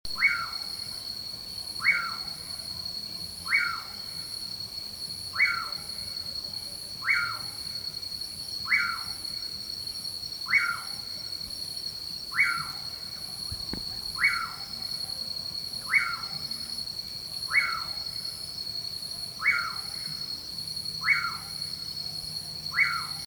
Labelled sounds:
Pauraque (Nyctidromus albicollis)
- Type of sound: song
- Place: Indaiatuba, State of São Paulo, Brazil
- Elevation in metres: 650
- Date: 2014-11-09 03:30